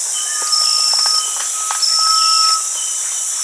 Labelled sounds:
Black-crowned Pitta (Erythropitta ussheri)
- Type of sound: song
- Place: Sabah; Danum Valley Conservation Area, Malaysia
- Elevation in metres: 550
- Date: 2018-02-23 10:00